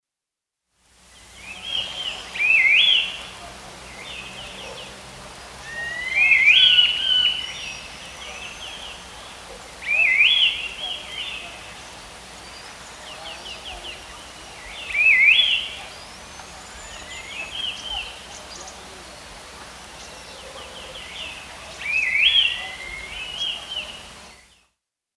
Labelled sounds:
Chestnut-crowned Laughingthrush (Trochalopteron erythrocephalum)
- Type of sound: song
- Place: Phulchowki, Nepal
- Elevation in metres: 2300
- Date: 1990-03-17 15:00
- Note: Unsure of bird calling once simulataneous to T. erythrocephalum, possibly White-throated Laughingthrush